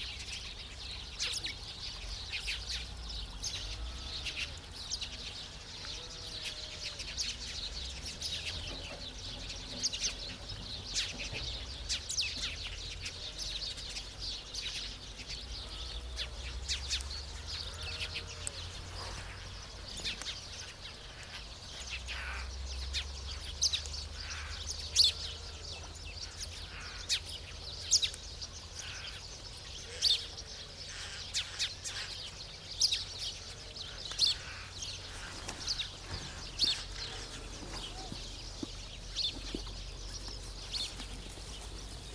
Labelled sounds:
House Sparrow (Passer domesticus)
- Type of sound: call